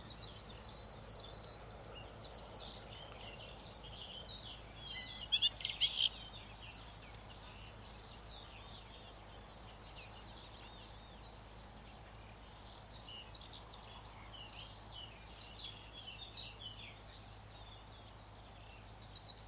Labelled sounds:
Eurasian Reed Warbler (Acrocephalus scirpaceus)
- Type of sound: song